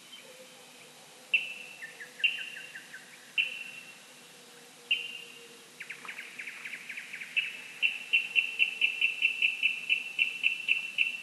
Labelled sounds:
Water Rail (Rallus aquaticus)
- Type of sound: song